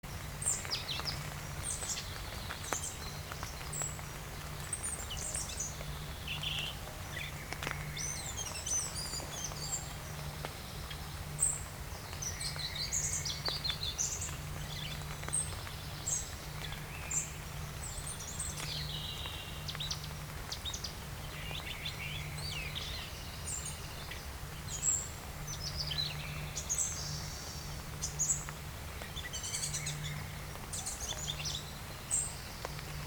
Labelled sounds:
Asian Brown Flycatcher (Muscicapa dauurica)
- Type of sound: call, song
- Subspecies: dauurica
- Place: Gornyy Khutor, Chernigovskiy rayon, Primorskiy kray, Russian Federation
- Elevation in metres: 180
- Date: 2015-05-14 10:00